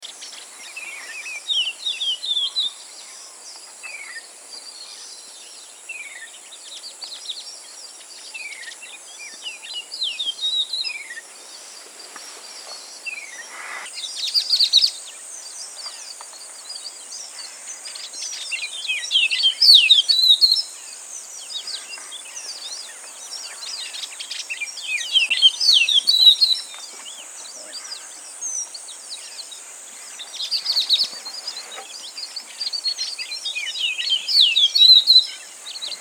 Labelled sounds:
Slender-billed Babbler (Argya longirostris)
- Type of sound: song
- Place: Kaziranga National Park, Assam, India
- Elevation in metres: 90
- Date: 2013-04-19 09:23
- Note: Probably the same bird as on XC201049, XC201051. Two cuts joined together